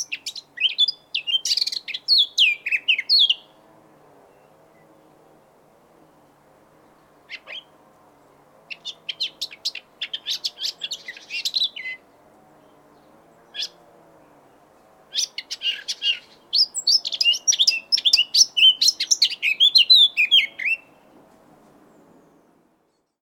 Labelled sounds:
Eurasian Blackcap (Sylvia atricapilla)
- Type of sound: song